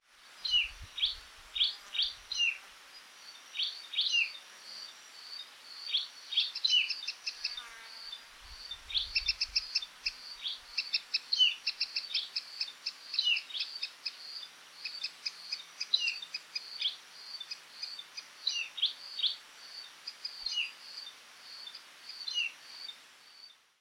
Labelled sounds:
Hill Prinia (Prinia superciliaris)
- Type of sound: call, song
- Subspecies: superciliaris
- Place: Phou Kao Lak - Kasi Viewpoint Area, Vientiane Province, Laos
- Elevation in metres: 1900
- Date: 2024-04-12 16:00